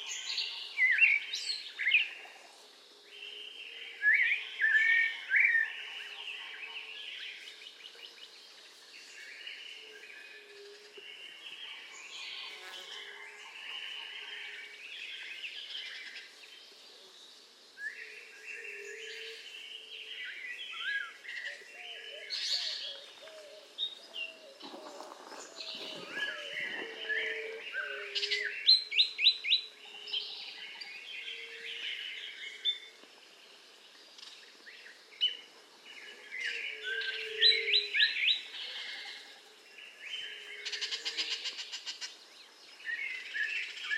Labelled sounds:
Rufous-backed Thrush (Turdus rufopalliatus)
- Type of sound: song